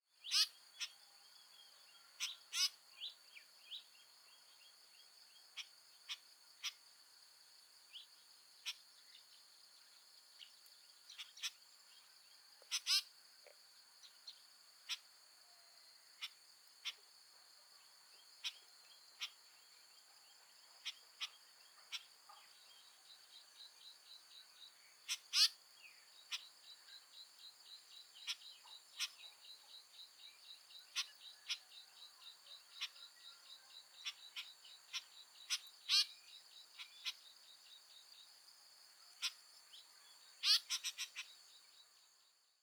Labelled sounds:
Ashy Woodswallow (Artamus fuscus)
- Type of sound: call
- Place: Nong Khamsen wetland, Vientiane Prefecture, Laos
- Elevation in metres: 170
- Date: 2021-05-28 07:45
- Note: Ad. near presumed breeding site